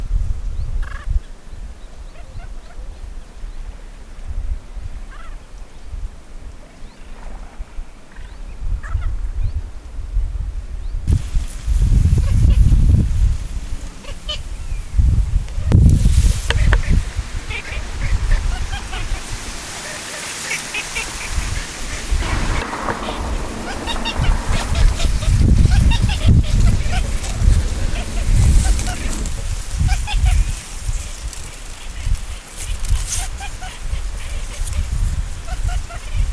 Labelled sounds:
Little Bittern (Ixobrychus minutus)
- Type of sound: begging call, call
- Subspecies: minutus
- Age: juvenile
- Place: Mohrweihergebiet (near Gremsdorf), Middle Franconia, Bavaria, Germany
- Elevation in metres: 280
- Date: 2011-09-09 15:00
- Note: 3 young, already fledged Little Bitterns quite distant from their nest. Windy conditions!